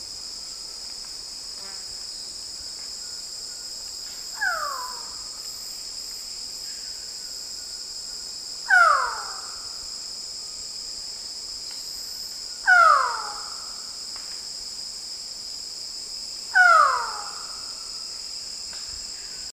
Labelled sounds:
Collared Forest Falcon (Micrastur semitorquatus)
- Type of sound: call